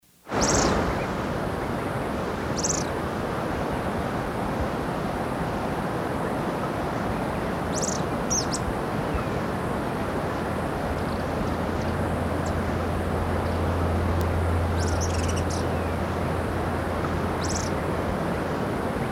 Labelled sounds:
Agile Tit-Tyrant (Uromyias agilis)
- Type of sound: call, calls
- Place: Bolívar: 10 km NW Salinas, Ecuador
- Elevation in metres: 3300
- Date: 1995-02-02 07:00